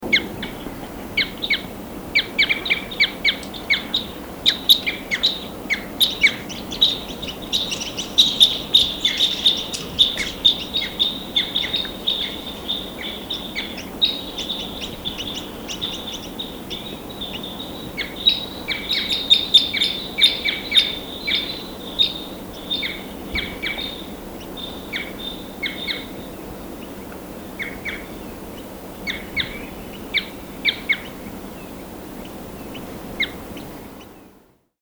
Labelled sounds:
Parrot Crossbill (Loxia pytyopsittacus)
- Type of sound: call, flight call, excitement call
- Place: Brumunddal, Langodden, Furnesfjorden, Norway
- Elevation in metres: 120
- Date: 2019-12-26 12:44